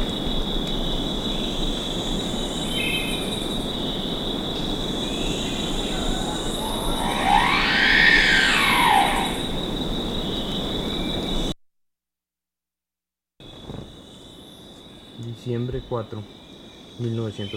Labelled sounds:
Wattled Guan (Aburria aburri)
- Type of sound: song